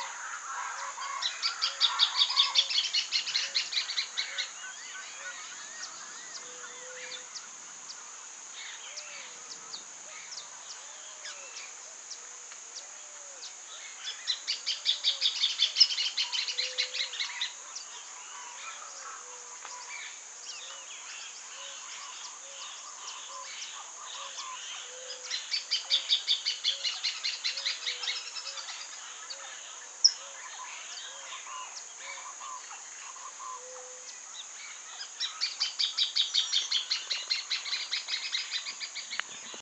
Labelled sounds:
Plain Thornbird (Phacellodomus inornatus)
- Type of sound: song